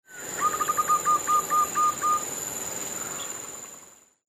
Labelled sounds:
Zebra Dove (Geopelia striata)
- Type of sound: call
- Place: KSNP; Kuala Selangor, Selangor, Malaysia
- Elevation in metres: 10
- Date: 2016-01-05 13:00